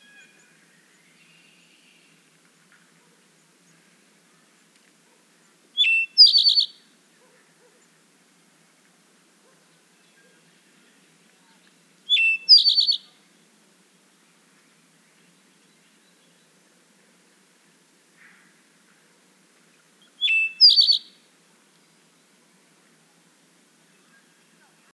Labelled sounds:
Eastern Towhee (Pipilo erythrophthalmus)